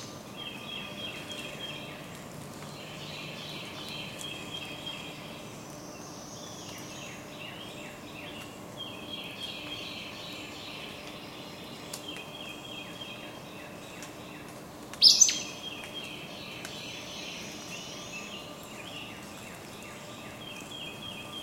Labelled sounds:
Acadian Flycatcher (Empidonax virescens)
- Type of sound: song